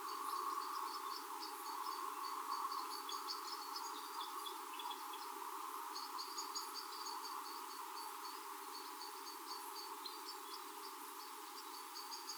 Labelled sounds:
Common Blackbird (Turdus merula)